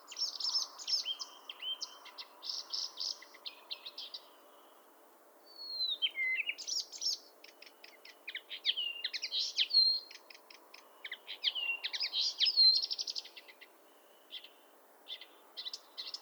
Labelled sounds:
Blyth's Reed Warbler (Acrocephalus dumetorum)
- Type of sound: song